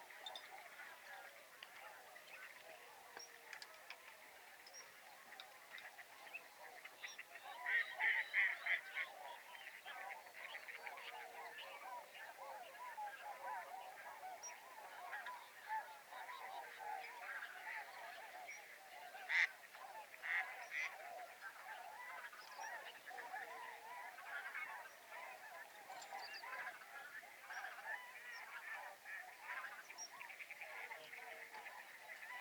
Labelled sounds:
Mallard (Anas platyrhynchos)
- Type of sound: call